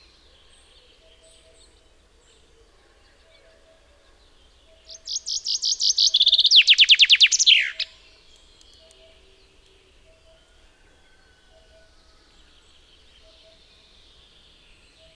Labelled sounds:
Common Chaffinch (Fringilla coelebs)
- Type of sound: song